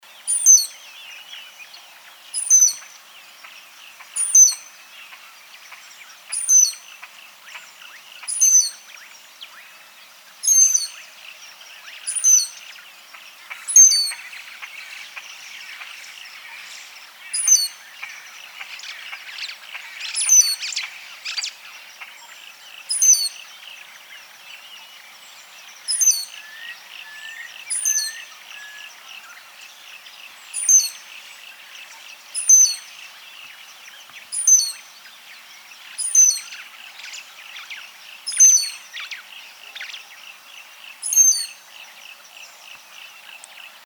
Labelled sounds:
Scaly Chatterer (Argya aylmeri)
- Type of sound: call
- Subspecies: keniana
- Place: Sagala Lodge, Tsavo West, Kenya
- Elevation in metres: 600
- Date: 2018-12-08 06:40